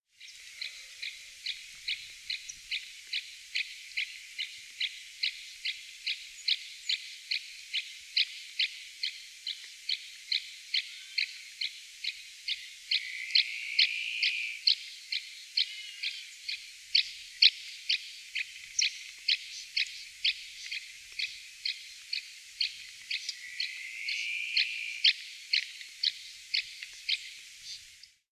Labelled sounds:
Jalca Tapaculo (Scytalopus frankeae)